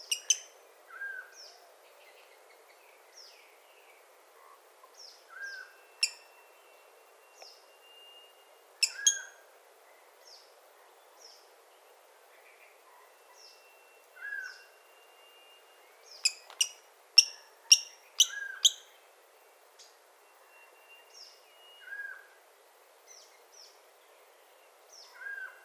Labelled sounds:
Brown-breasted Bamboo Tyrant (Hemitriccus obsoletus)